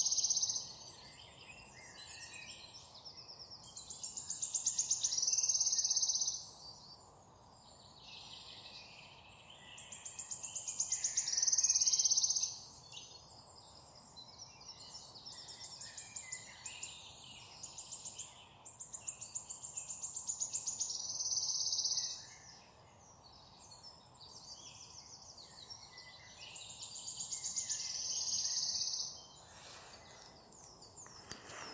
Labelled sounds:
Wood Warbler (Phylloscopus sibilatrix)
- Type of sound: song